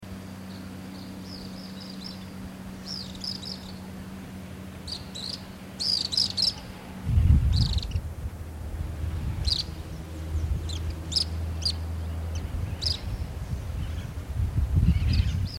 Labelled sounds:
Grey-rumped Swift (Chaetura cinereiventris)
- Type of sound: flight call
- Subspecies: occidentalis
- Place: Buenaventura Reserve, El Oro, Ecuador
- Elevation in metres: 530
- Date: 2006-01-04 13:45
- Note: About 1 km above Umbrellabird Lodge